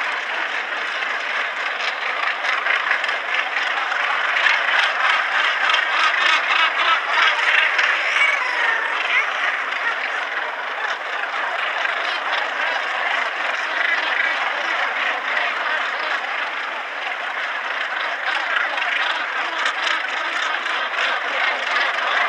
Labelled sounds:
Northern Gannet (Morus bassanus)
- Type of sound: call